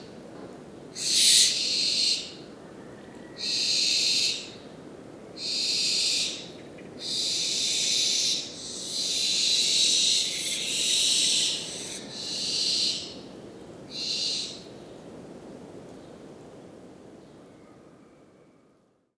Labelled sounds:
Western Barn Owl (Tyto alba)